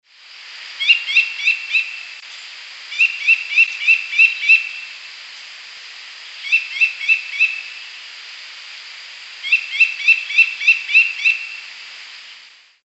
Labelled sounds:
Hjelmsvartspett (Dryocopus galeatus)
- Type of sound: song
- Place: PN Iguazu-Puerto Canoas, Misiones, Argentina
- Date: 1996-08-20